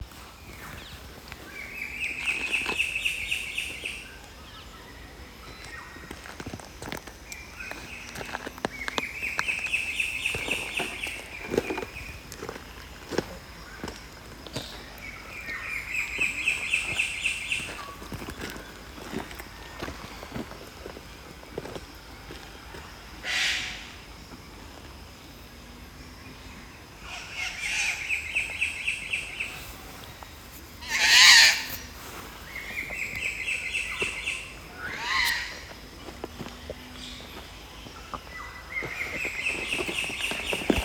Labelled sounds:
Black-capped Paradise Kingfisher (Tanysiptera nigriceps)
- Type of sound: song
- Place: Lunga, West New Britain Province, Papua New Guinea
- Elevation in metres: 150
- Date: 2023-07-18 06:30